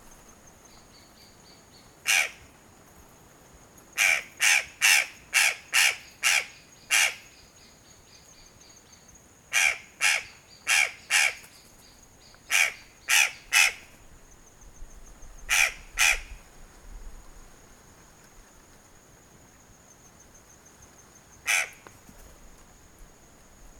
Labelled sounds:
Purplish Jay (Cyanocorax cyanomelas)
- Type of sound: call